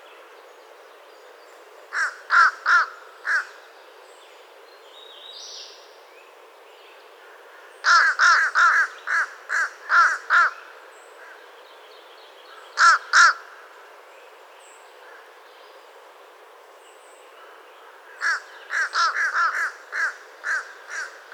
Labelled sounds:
Fish Crow (Corvus ossifragus)
- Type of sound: call